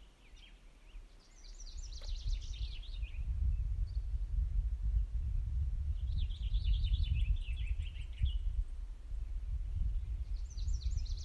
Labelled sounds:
Purple Finch (Haemorhous purpureus)
- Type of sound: song